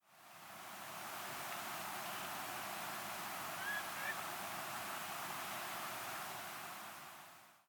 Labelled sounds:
Western Swamphen (Porphyrio porphyrio)
- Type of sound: nocturnal flight call
- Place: Benicàssim, Castelló, Comunidad Valenciana, Spain
- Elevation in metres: 10
- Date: 2021-03-15 00:30